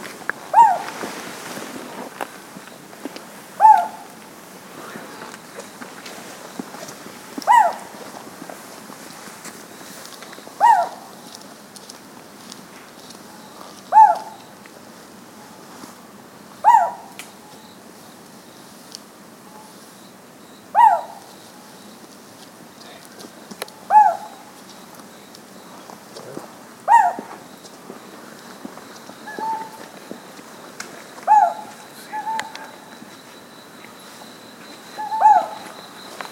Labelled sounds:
Ryukyu Scops Owl (Otus elegans)
- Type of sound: song
- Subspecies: elegans
- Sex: male
- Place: Amami National forest, north part of Amami, Japan
- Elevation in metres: 260
- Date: 2018-03-02 19:30
- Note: Same individual as in XC408585